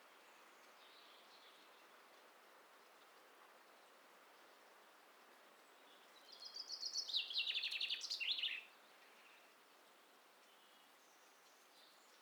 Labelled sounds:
Common Chaffinch (Fringilla coelebs)
- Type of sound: song